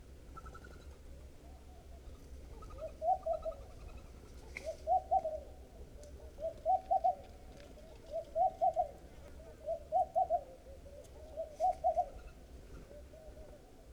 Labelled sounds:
Laughing Dove (Spilopelia senegalensis)
- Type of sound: song
- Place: Dhofar Governorate, Oman
- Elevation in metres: 440
- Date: 2018-11-20 08:53